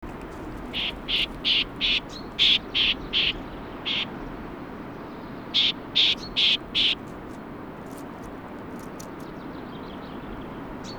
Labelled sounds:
Corsican Nuthatch (Sitta whiteheadi)
- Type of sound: alarm call
- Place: Asco, Haute-Corse, Corsica, France
- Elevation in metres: 1100
- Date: 2001-03-23 15:00